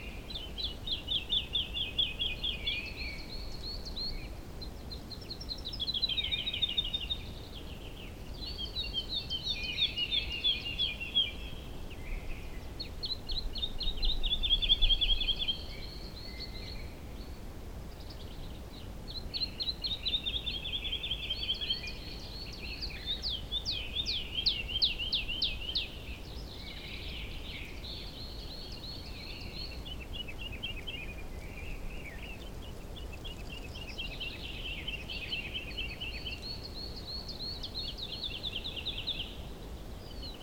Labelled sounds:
Woodlark (Lullula arborea)
- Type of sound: song